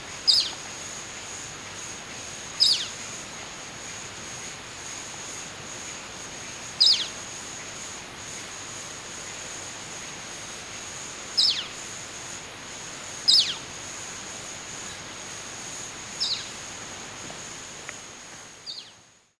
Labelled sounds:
Social Flycatcher (Myiozetetes similis)
- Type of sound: call